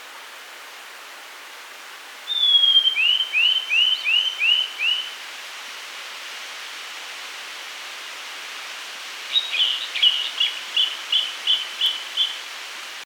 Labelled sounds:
Zappey's Flycatcher (Cyanoptila cumatilis)
- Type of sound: song